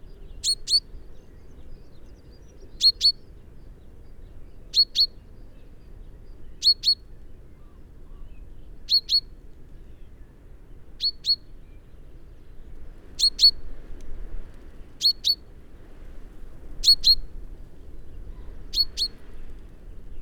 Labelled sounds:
Common Chaffinch (Fringilla coelebs)